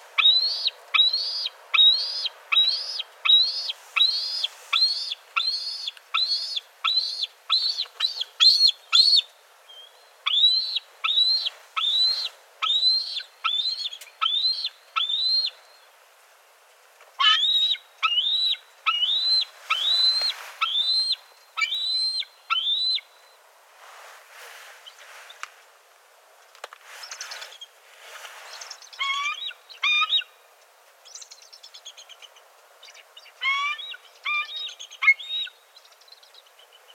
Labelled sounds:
Bald Eagle (Haliaeetus leucocephalus)
- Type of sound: call